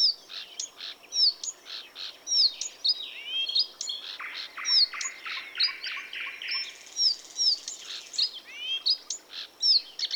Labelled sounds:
Blyth's Reed Warbler (Acrocephalus dumetorum)